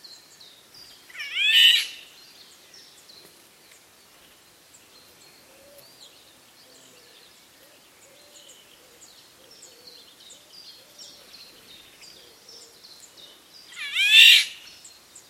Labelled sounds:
Eurasian Golden Oriole (Oriolus oriolus)